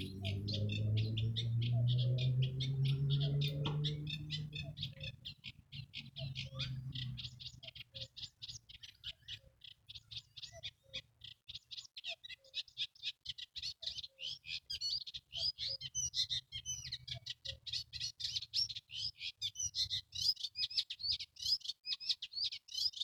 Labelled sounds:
Eurasian Reed Warbler (Acrocephalus scirpaceus)
- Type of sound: song